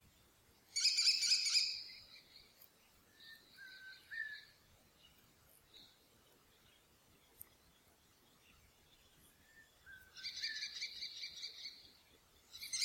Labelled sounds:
American Kestrel (Falco sparverius)
- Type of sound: flight call
- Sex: female, male
- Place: San Juan, Sesquilé, Cundinamarca, Colombia
- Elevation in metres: 2600
- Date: 2017-11-05 17:09